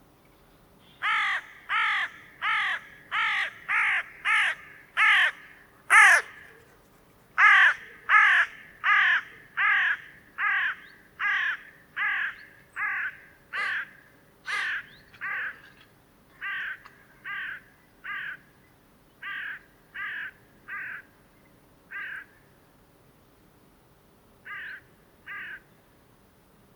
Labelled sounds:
Carrion Crow (Corvus corone)
- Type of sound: alarm call
- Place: Vijfhoek Diemen, Netherlands
- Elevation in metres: 0
- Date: 2022-08-07 11:00